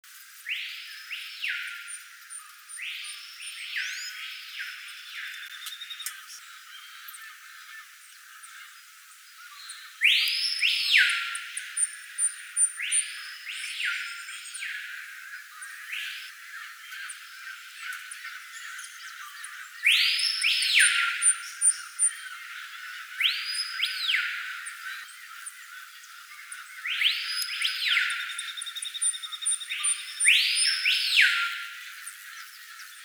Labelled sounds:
Dotted Tanager (Ixothraupis varia)
- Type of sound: song
- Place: Mato Grosso; Rio Cristalino, near Cristalino Jungle Lodge; canopy tower, Brazil
- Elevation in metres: 240
- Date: 2018-07-03 09:00
- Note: Canopy in terra firme forest. Answer to playback. Recording a little bit filtered. Spaces between sequences reduced